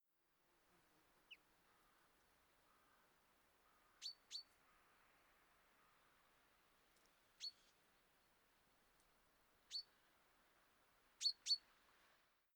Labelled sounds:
Common Chaffinch (Fringilla coelebs)
- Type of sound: call, flight call
- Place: Kalana, Hiiumaa vald, Hiiu maakond, Estonia
- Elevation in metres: 0
- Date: 2019-04-30 08:00